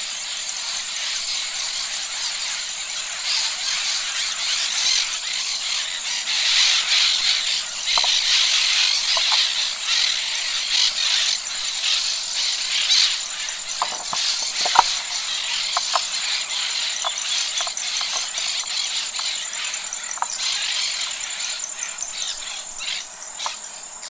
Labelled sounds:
Peach-fronted Parakeet (Eupsittula aurea)
- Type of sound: flight call